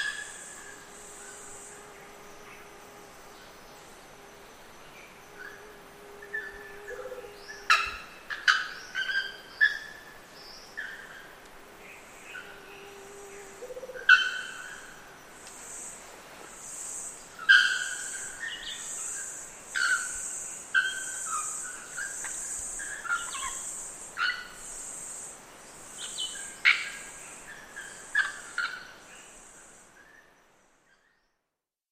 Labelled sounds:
Bare-throated Bellbird (Procnias nudicollis)
- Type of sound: song